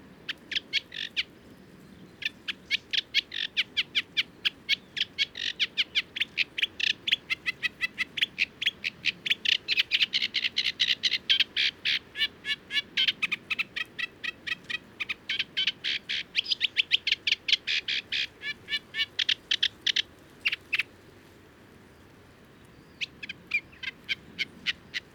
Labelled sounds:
Eurasian Reed Warbler (Acrocephalus scirpaceus)
- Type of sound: song